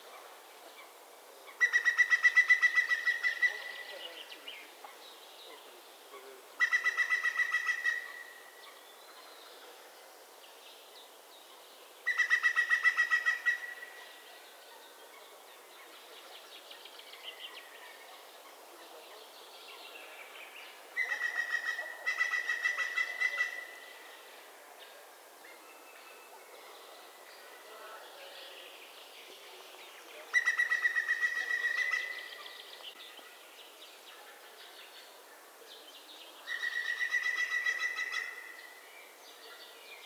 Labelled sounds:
Levaillant's Woodpecker (Picus vaillantii)
- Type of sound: song
- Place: Province d’Ifrane, Meknès-Tafilalet, Morocco
- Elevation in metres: 1500
- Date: 2016-04-02 14:00
- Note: ME66 Edited record High pass filter 400hz